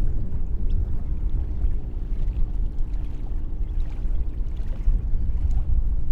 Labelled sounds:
Peruvian Tern (Sternula lorata)
- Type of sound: call
- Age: adult
- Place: Ecuasal Mar Bravo, Santa Elena, Ecuador
- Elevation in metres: 0
- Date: 2023-07-31 16:30
- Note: One individual part of flock of c. 20 perching in a dike between two salt-evaporating ponds; nervous and wary, kept making short flights and landing again while approached